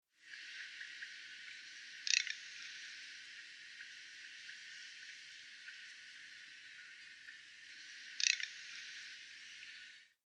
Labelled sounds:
Garganey (Spatula querquedula)
- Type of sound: call
- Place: Uitkerkse polders, West-Vlaanderen, Belgium
- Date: 2007-04-30 08:40